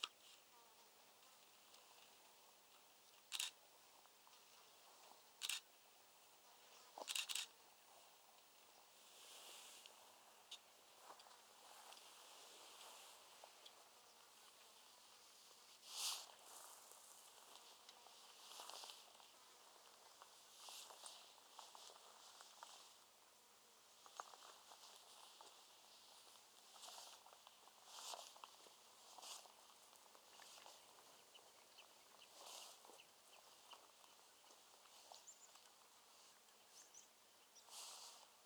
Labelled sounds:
Snow Bunting (Plectrophenax nivalis)